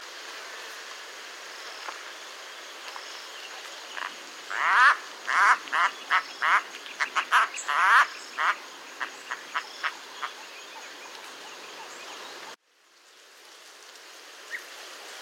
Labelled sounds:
Broad-billed Roller (Eurystomus glaucurus)
- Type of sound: call, song
- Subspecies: suahelicus
- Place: Ruaha National Park, Iringa, Tanzania
- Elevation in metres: 1000
- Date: 2018-12-30 15:00
- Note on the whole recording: Zoom H5, Telinga MK2 Birds sitting in bushes near the road